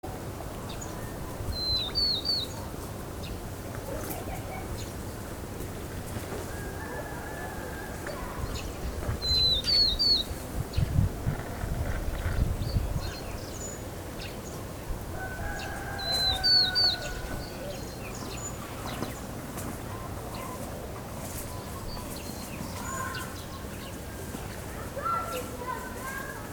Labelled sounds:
Vinous-throated Parrotbill (Sinosuthora webbiana)
- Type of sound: song
- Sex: male
- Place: Khasan, Khasanskiy rayon, Primorskiy kray, Russian Federation
- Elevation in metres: 30
- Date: 2015-05-13 16:30